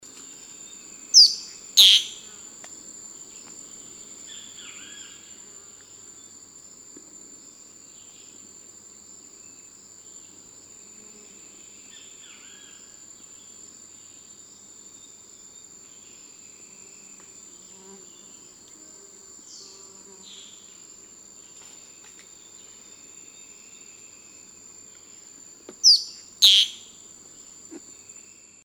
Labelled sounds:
Red-headed Manakin (Ceratopipra rubrocapilla)
- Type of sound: Song
- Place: RPPN Estação Veracel, Porto Seguro, Bahia, Brazil
- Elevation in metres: 80
- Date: 2001-11-06 07:46
- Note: Coastal white sand forest. Adult male